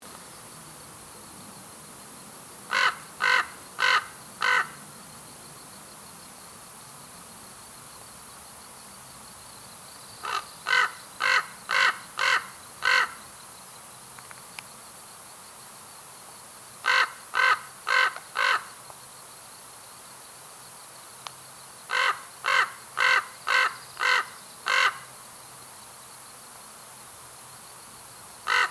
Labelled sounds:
Northern Raven (Corvus corax)
- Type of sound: call
- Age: adult
- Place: Ash Meadows National Wildlife Refuge, Nye County, Nevada, United States
- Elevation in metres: 650
- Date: 2023-06-07 16:00
- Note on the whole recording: About 40m away in desert riparian area